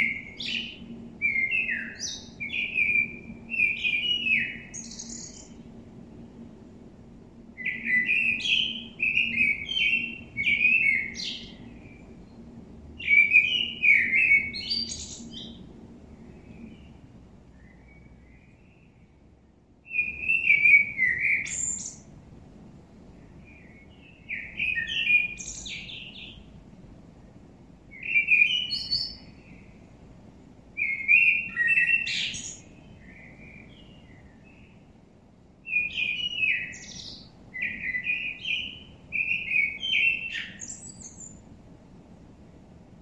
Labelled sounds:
Common Blackbird (Turdus merula)
- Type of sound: song